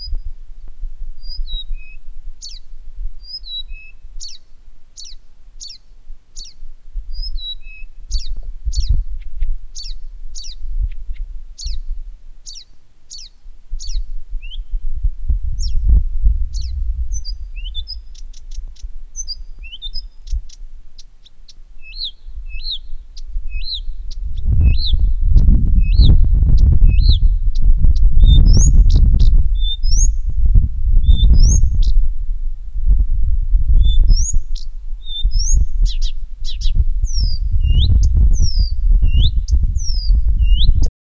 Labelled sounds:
Blyth's Reed Warbler (Acrocephalus dumetorum)
- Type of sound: song